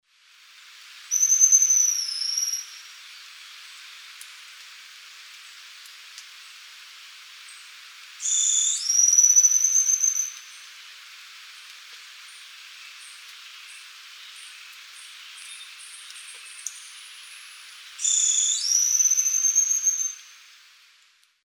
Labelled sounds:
Rufous-headed Pygmy Tyrant (Pseudotriccus ruficeps)
- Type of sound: song
- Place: Napo: upper Cordillera de los Huacamayos, Ecuador
- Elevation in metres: 2200